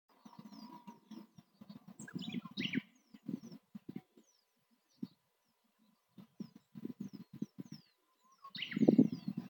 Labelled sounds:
Manchurian Bush Warbler (Horornis canturians)
- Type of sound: song
- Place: Shanghai, Shanghai, China
- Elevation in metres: 0
- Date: 2021-04-12 08:51